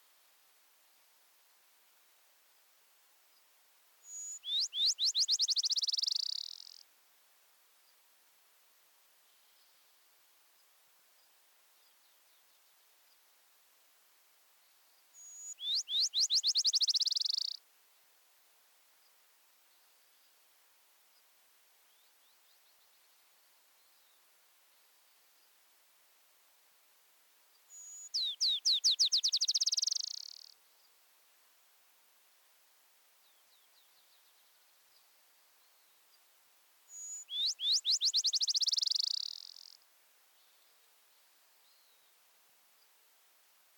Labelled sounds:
Black-chinned Sparrow (Spizella atrogularis)
- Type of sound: song